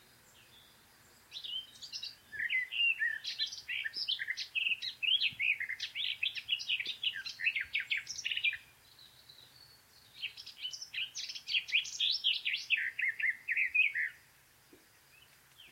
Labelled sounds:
Garden Warbler (Sylvia borin)
- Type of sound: song
- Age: adult
- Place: Arrondissement de Poitiers (near Montamisé), Vienne, Nouvelle-Aquitaine, France
- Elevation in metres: 90
- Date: 2007-05-06 11:00